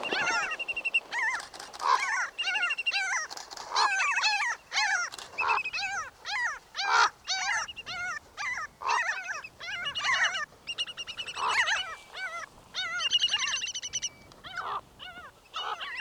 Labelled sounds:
Parasitic Jaeger (Stercorarius parasiticus)